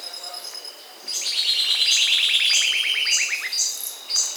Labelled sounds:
Black-banded Woodcreeper (Dendrocolaptes picumnus)
- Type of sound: song
- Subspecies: seilerni
- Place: El Dorado Lodge, Santa Marta, Magdalena, Colombia
- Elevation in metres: 1900
- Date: 2020-02-17 17:00